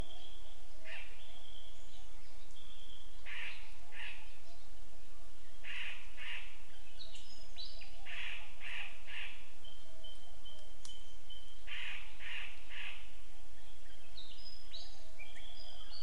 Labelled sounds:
Australian Owlet-nightjar (Aegotheles cristatus)
- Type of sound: call
- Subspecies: cristatus
- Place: Mardugal, Kakadu, West Arnhem Shire, Northern Territory, Australia
- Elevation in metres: 20
- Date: 2018-05-09 6:30